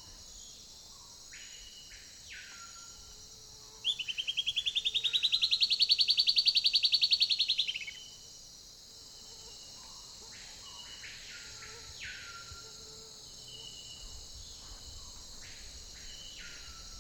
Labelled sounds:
Silvered Antbird (Sclateria naevia)